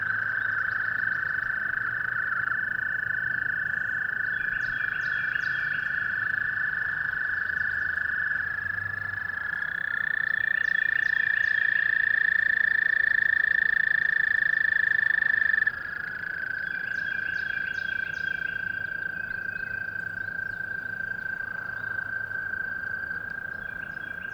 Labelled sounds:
American Toad (Anaxyrus americanus)
- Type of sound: advertisement call